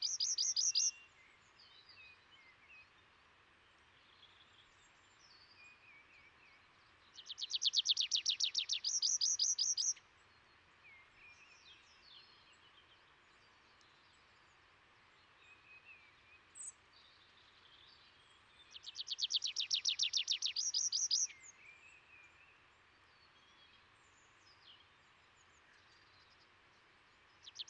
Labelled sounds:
Tree Pipit (Anthus trivialis)
- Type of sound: song